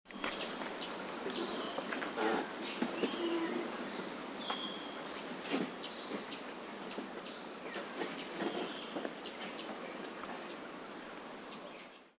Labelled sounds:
Nilgiri Flowerpecker (Dicaeum concolor)
- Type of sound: call
- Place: Ernakulam, Kerala, India
- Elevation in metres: 70
- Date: 2014-12-03 10:40